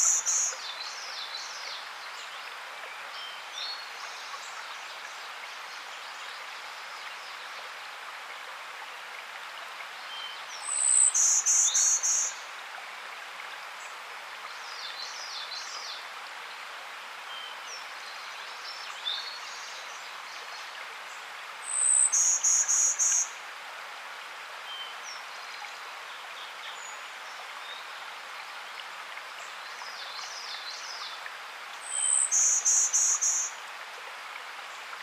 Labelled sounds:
Golden-winged Warbler (Vermivora chrysoptera)
- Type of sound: song